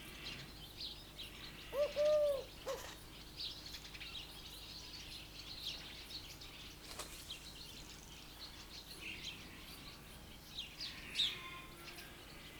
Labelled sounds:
Eurasian Collared Dove (Streptopelia decaocto)
- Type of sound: song